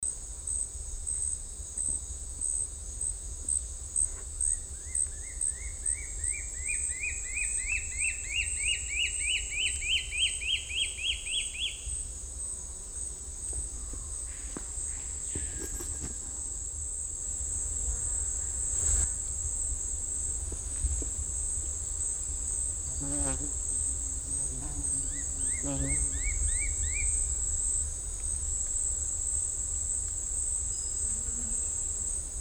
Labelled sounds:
Wing-banded Antbird (Myrmornis torquata)
- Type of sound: song
- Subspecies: torquata
- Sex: male
- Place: Fredberg proper approach trail, Sipaliwini, Suriname
- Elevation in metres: 130
- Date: 2019-07-28 17:16
- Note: Same individual as previous recording; bird is now aware of our presence